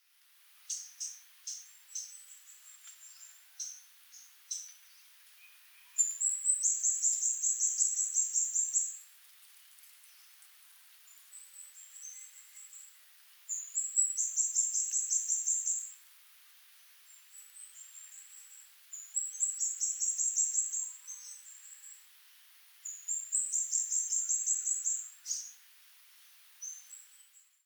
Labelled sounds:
Plain Flowerpecker (Dicaeum minullum)
- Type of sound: call, song
- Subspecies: olivaceum
- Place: Hillside Lodge, Ban Xiang, Luang Prabang, Laos
- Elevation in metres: 550
- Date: 2020-12-29 07:30